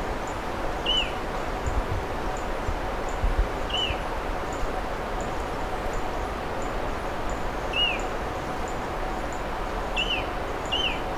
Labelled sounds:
Pale-edged Flycatcher (Myiarchus cephalotes)
- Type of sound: song